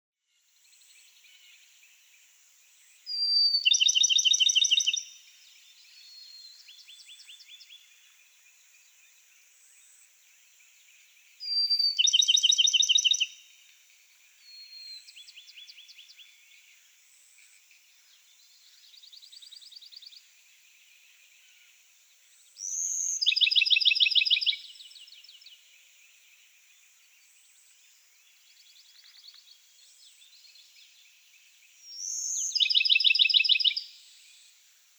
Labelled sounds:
Bachman's Sparrow (Peucaea aestivalis)
- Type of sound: song
- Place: Three Lakes WMA, Kenansville, Osceola, Florida, United States
- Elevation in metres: 20
- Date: 2013-06-20 07:13
- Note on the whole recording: Singing from about 6 meters high in a pine tree